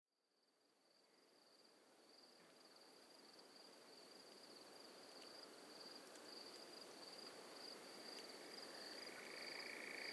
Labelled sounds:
European Nightjar (Caprimulgus europaeus)
- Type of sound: song, wing claps
- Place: Bautzen (near Königsbrück), Saxony, Germany
- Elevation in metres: 140
- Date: 2022-06-23 22:00